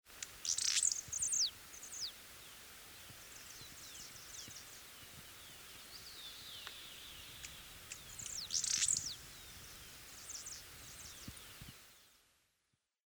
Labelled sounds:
Short-tailed Field Tyrant (Muscigralla brevicauda)
- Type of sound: song
- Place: Lomas de Lachay, Lima, Peru
- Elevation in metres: 360
- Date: 2008-07-04 11:40
- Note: Song given from perch. Band-tailed Sierra-Finch song overlapping both phrases